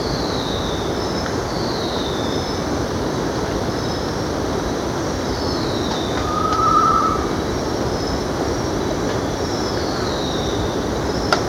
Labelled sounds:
Grey Tinamou (Tinamus tao)
- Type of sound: female song